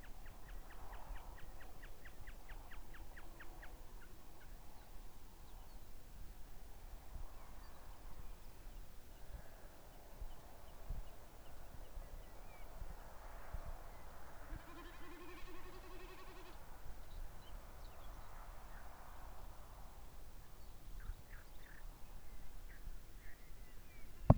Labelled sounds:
Common Snipe (Gallinago gallinago)